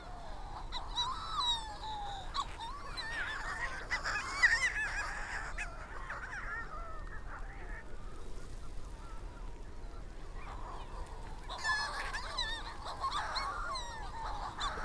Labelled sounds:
Manx Shearwater (Puffinus puffinus)
- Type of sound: call